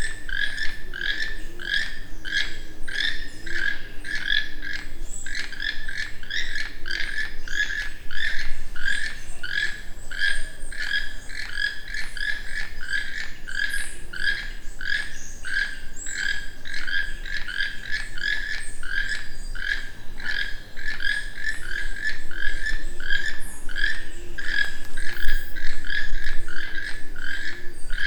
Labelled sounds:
Keel-billed Toucan (Ramphastos sulfuratus)
- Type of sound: song